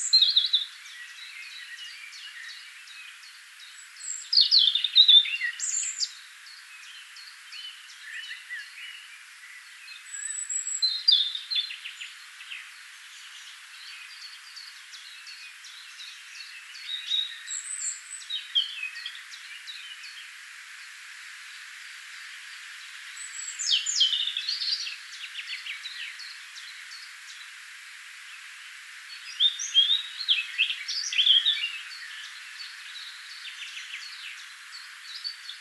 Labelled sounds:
European Robin (Erithacus rubecula)
- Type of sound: song